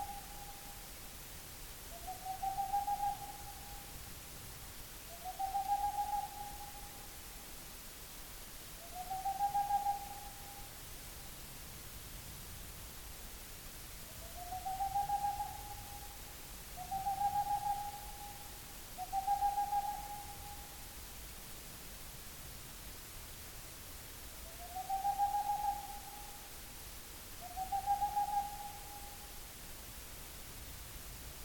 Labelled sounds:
Boreal Owl (Aegolius funereus)
- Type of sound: song